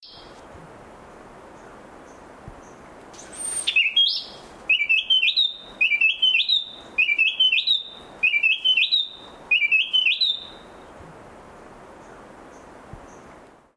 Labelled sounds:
Grey-breasted Wood Wren (Henicorhina leucophrys)
- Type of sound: song
- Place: Merida, La Azulita, universidad de los andes, Venezuela
- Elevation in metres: 1400
- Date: 2012-11-16 00:00